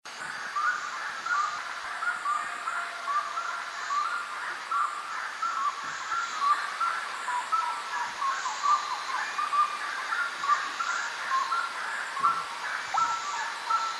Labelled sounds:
Grey-cowled Wood Rail (Aramides cajaneus)
- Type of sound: duet
- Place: Igarapé do Limão, Ilha do Curuá, Arquipélago do Bailique, Macapá, Amapá, Brazil
- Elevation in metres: 30
- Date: 1996-11-14 5:31